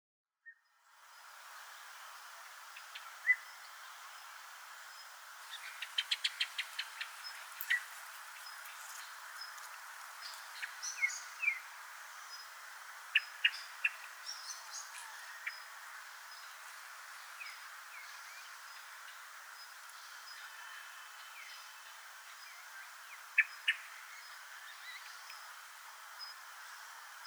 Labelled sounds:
Black-breasted Thrush (Turdus dissimilis)
- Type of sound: alarm call, call
- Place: Heilongtan Park, Lijiang, Yunnan, China
- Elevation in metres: 2400
- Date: 2021-07-12 21:00